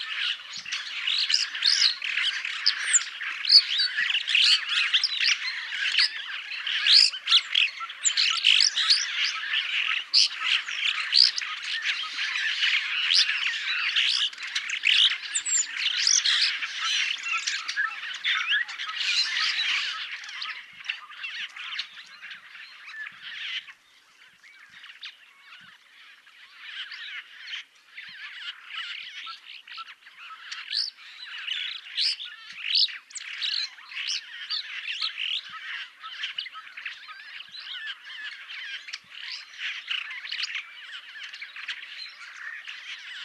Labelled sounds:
Superb Starling (Lamprotornis superbus)
- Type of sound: call
- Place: South of Harenna forest, Ethiopia
- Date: 2015-12-12 11:00
- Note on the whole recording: ID certainty 80%. A large distant group of Glossy Starlings, the most prominent voice seemingly Superb Starling